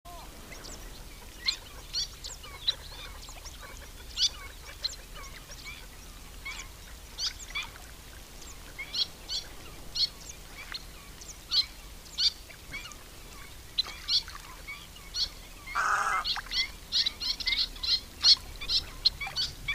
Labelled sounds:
Little Tern (Sternula albifrons)
- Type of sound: flight call
- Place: salinas de bonanza, sanlúcar de barrameda, cádiz, andalucía, Spain
- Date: 2016-06-18